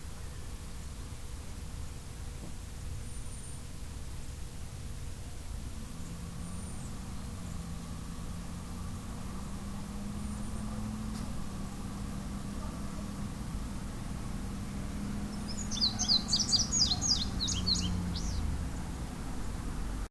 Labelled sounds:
Indigo Bunting (Passerina cyanea)
- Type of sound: song